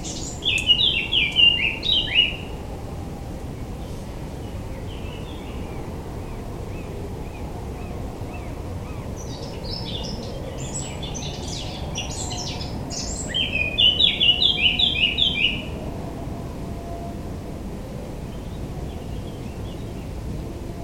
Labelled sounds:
Eurasian Blackcap (Sylvia atricapilla)
- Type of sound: song